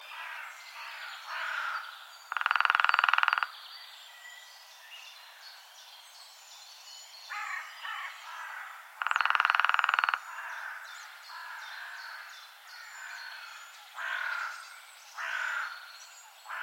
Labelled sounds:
Lesser Spotted Woodpecker (Dryobates minor)
- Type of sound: drumming
- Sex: male
- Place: Chevroux, Broye-Vully, Vaud, Switzerland
- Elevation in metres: 440
- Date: 2016-03-19 07:45